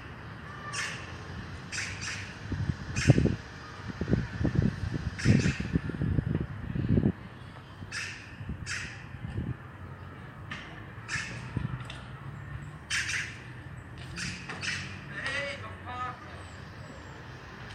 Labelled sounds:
Eurasian Magpie (Pica pica)
- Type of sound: alarm call